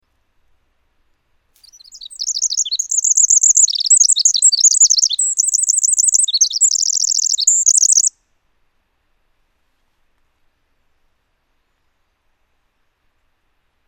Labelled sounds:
Pacific Wren (Troglodytes pacificus)
- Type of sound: song
- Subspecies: pacificus
- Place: Cougar Mountain Regional Wildland Park, King Co., Washington, United States
- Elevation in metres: 430
- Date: 2011-04-20 08:30